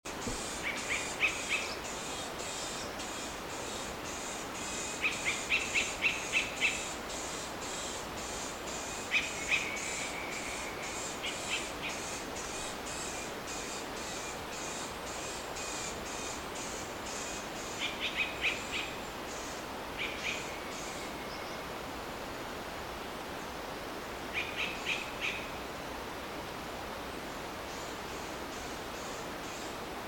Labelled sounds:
Southern Mountain Cacique (Cacicus chrysonotus)
- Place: Vereda Carrizal, Sisavita, Colombia
- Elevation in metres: 2380
- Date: 2002-03-25